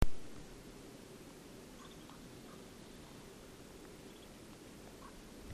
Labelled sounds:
Northern Raven (Corvus corax)
- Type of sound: call
- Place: Réserve nationale de faune du cap Tourmente, Saint-Joachim, Qc., Canada
- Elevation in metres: 10
- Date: 2019-01-18 11:00
- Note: J'étais à enregistrer un groupe de Plectrophanes des neiges lorsque 2 Grands Corbeaux passèrent en même temps. Je ne pensais pas avoir pu les capter. Les plectrophanes en avant-plan sont omniprésents